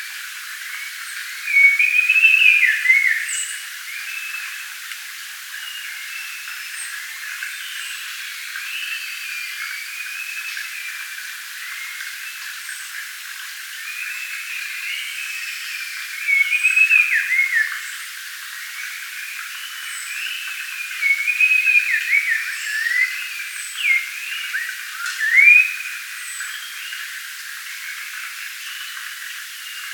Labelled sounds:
Tanzanian Illadopsis (Illadopsis distans)
- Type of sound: song